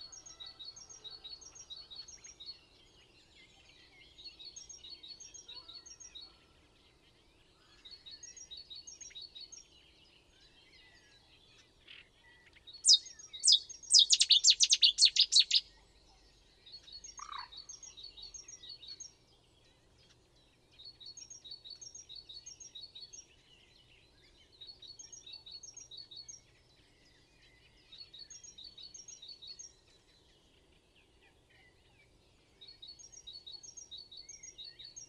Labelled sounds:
Cetti's Warbler (Cettia cetti)
- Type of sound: song